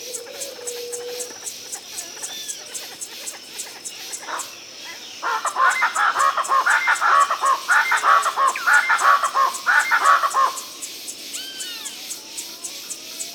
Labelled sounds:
Speckled Chachalaca (Ortalis guttata)
- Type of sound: song
- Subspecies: remota
- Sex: female, male
- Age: adult
- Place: São José do Rio Preto, São Paulo, Brazil
- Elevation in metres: 550
- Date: 2023-12-30 06:00